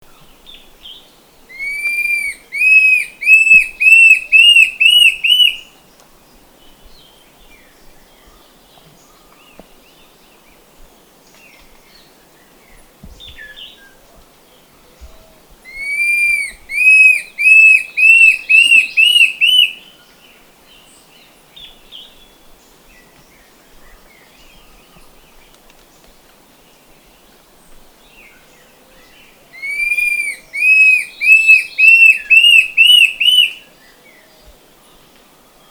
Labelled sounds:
Tufted Antshrike (Mackenziaena severa)
- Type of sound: song
- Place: São Miguel Arcanjo, São Paulo, Brazil
- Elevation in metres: 800
- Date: 2014-10-20 07:00
- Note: FCF01338 - Fonoteca Casa da Floresta